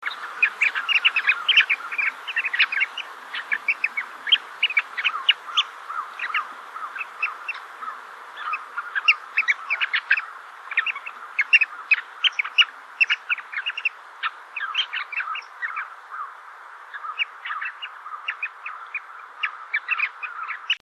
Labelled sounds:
Long-billed Dowitcher (Limnodromus scolopaceus)
- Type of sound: call
- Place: Donnelley WMA, SC, United States
- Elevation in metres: 5
- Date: 2006-02-01